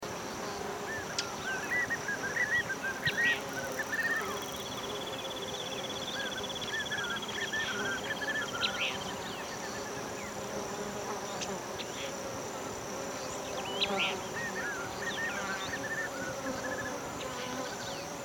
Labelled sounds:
White-eared Puffbird (Nystalus chacuru)
- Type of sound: song
- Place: National Park Noel Kempf Mercado, Los Fierros, Bolivia
- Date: 2003-10-06 9:20